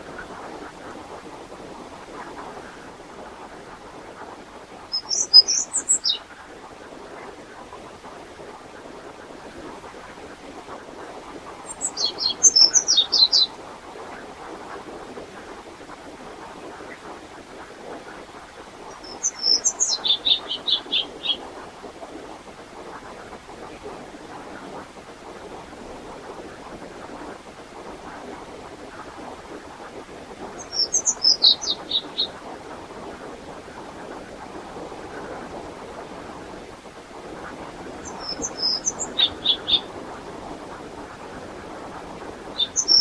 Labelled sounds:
Semicollared Flycatcher (Ficedula semitorquata)